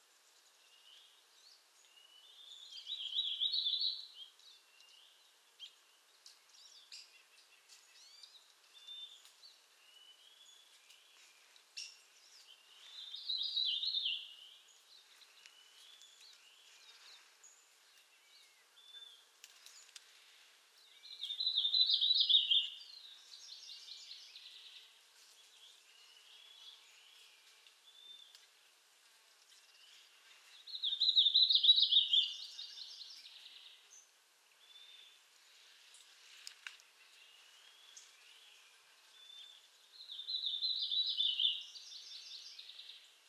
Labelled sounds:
Painted Whitestart (Myioborus pictus)
- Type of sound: song